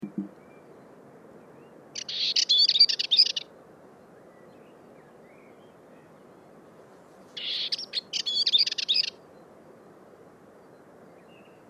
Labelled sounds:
Dartford Warbler (Curruca undata)
- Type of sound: song
- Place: Cogoleto, Città Metropolitana di Genova, Liguria, Italy
- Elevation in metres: 100
- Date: 2017-04-30 09:00
- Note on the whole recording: This bird was singing from the top of a dry plant (± 2 m above ground level). The habitat vegetation all around was given by scattered bushes of Erica scoparia and Juniperus oxycedrus. The track ends with the bird performing a display flight